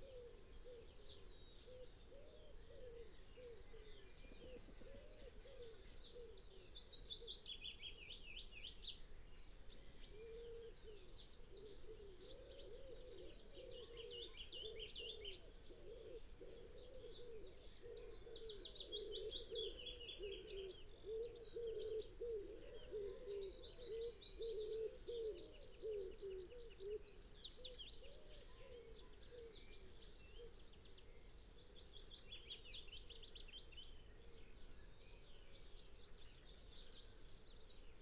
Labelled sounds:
Willow Warbler (Phylloscopus trochilus)
- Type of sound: song